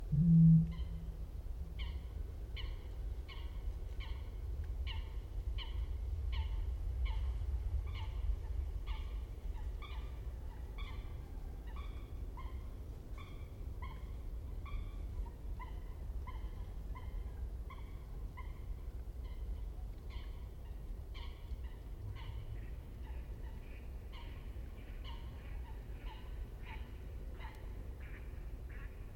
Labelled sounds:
Eurasian Coot (Fulica atra)
- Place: Arrondissement du Blanc (near Sainte-Gemme), Indre, Centre-Val de Loire, France
- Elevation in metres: 100
- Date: 2021-03-05